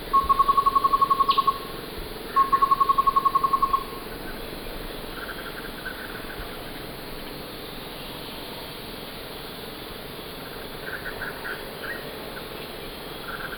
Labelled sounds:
Yellow-rumped Tinkerbird (Pogoniulus bilineatus)
- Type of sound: song